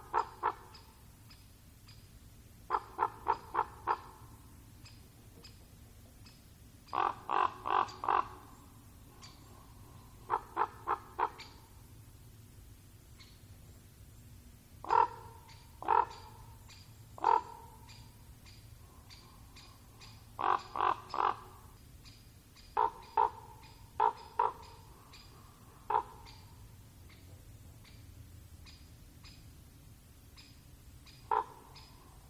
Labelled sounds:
Northern Raven (Corvus corax)
- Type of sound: call